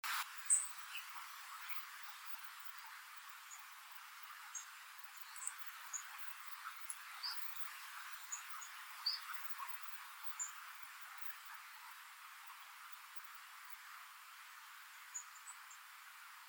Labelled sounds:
Long-tailed Tit (Aegithalos caudatus)
- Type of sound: call
- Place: Augsburg, Siebentischwald, east of past Behringer Hof, Germany
- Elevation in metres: 500
- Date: 2017-08-15 17:30